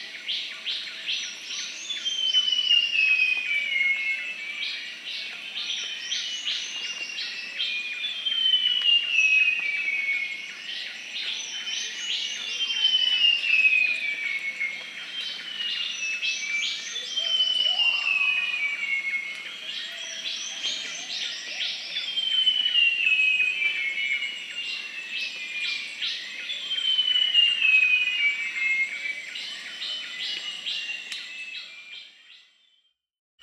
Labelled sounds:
Moustached Babbler (Malacopteron magnirostre)
- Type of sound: song